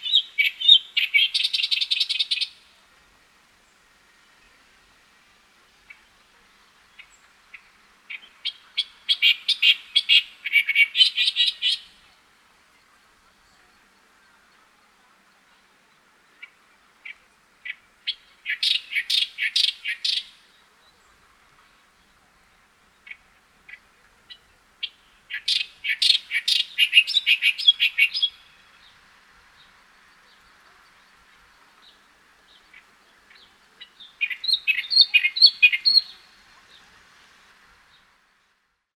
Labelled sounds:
Clamorous Reed Warbler (Acrocephalus stentoreus)